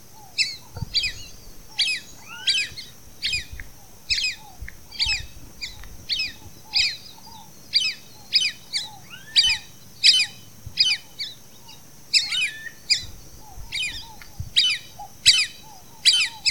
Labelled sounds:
Black-bellied Whistling Duck (Dendrocygna autumnalis)